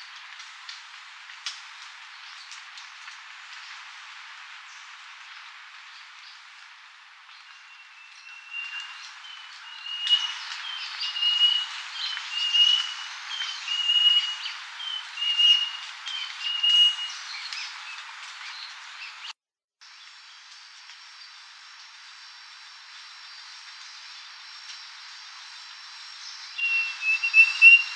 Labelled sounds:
Cinereous Mourner (Laniocera hypopyrra)
- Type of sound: song